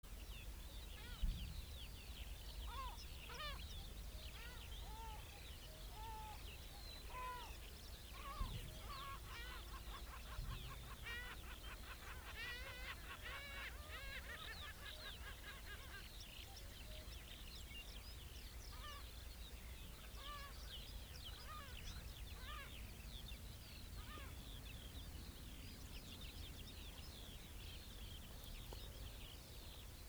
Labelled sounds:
Caspian Gull (Larus cachinnans)
- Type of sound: flight call, song
- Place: Dombarovsky District, Orenburgskaya oblast, Russian Federation
- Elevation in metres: 280
- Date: 2014-05-18 05:00